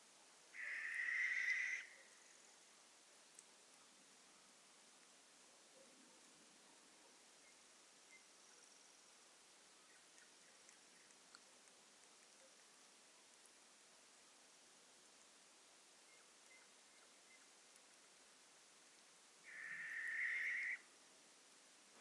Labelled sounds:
Western Barn Owl (Tyto alba)
- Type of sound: flight call
- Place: Lawki Swamp, Biebrza NP, Gm. Trzcianne, moniecki, podlaskie, Poland
- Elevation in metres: 100
- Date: 2020-05-22 0:40